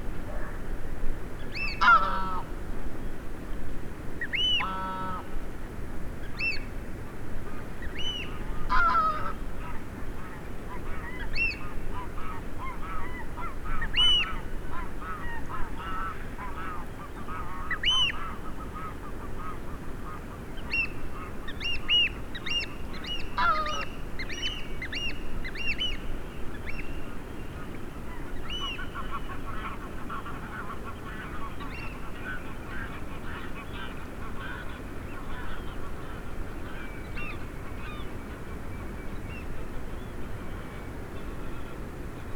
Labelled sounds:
Greylag Goose (Anser anser)